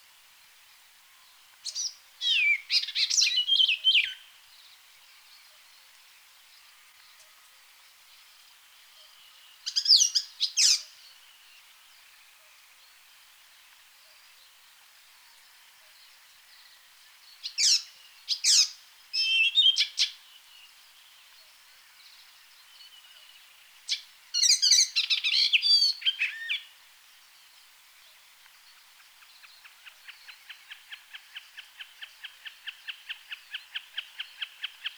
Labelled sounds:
Icterine Warbler (Hippolais icterina)
- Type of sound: song